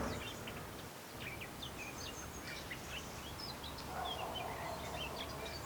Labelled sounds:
Eurasian Blackcap (Sylvia atricapilla)
- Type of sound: subsong
- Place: Santo Estêvão, Tavira, Faro, Portugal
- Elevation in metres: 10
- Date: 2019-11-08 17:31